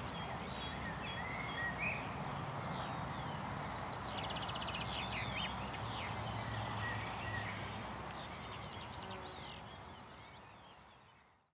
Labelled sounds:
Eurasian Skylark (Alauda arvensis)
- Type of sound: song